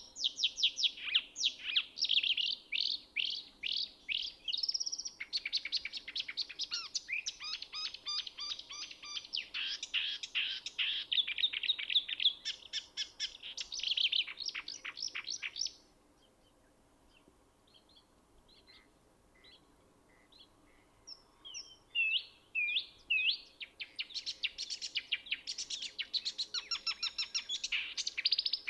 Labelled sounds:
Marsh Warbler (Acrocephalus palustris)
- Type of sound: song